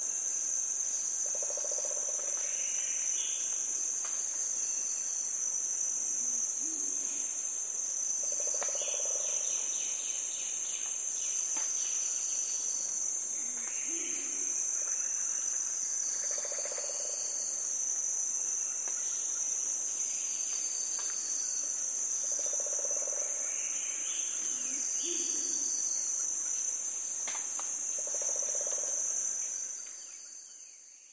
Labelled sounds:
Yellow-crested Woodpecker (Chloropicus xantholophus)
- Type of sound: drumming
- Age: adult
- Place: Mikongo, Lope, Ogooué-Ivindo, Gabon
- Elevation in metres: 420
- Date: 2024-02-13 08:00